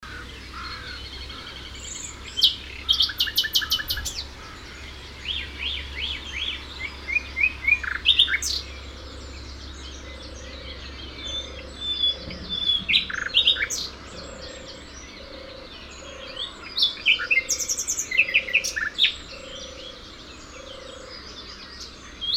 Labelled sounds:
Common Nightingale (Luscinia megarhynchos)
- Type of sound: song
- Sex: male
- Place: Houghton Regis, Central Bedfordshire, England, United Kingdom
- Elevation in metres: 130
- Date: 2004-05-30 04:05
- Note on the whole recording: Nightingale soundscape ... parabolic ... no filtering